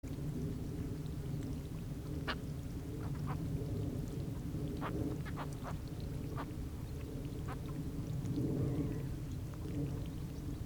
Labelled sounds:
Ruff (Calidris pugnax)
- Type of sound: call
- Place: Novocheboksarsk, gorod Novocheboksarsk, Chuvash Republic, Russian Federation
- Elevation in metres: 60
- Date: 2015-08-29 10:00